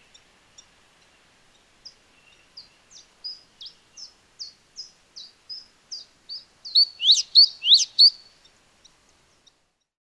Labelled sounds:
Cinereous Tit (Parus cinereus)
- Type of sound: song